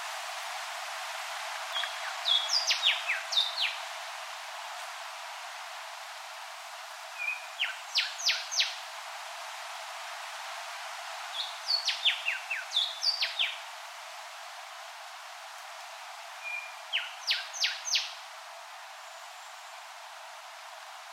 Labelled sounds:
Bornean Whistler (Pachycephala hypoxantha)
- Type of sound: song